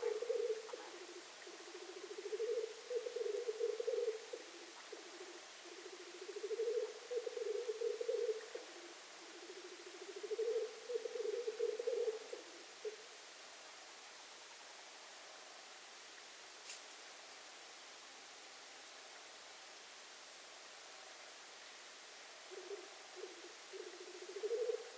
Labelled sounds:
Black Grouse (Lyrurus tetrix)